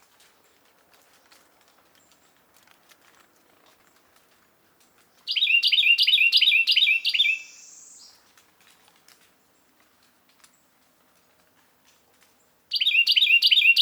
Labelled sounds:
Carolina Wren (Thryothorus ludovicianus)
- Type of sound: song